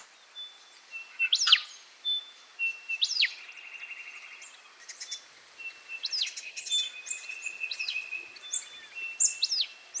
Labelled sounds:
Pilotbird (Pycnoptilus floccosus)
- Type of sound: song
- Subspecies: sandlandi
- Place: Newnes Plateau, New South Wales, Australia
- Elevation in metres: 1100
- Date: 2013-08-31 16:30